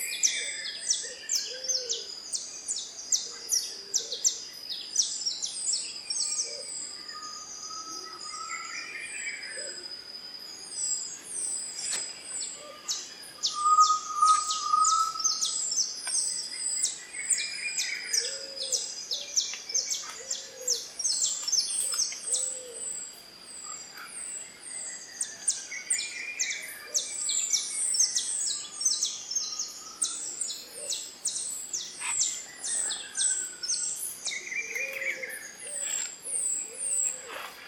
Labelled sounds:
Saffron Finch (Sicalis flaveola)
- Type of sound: song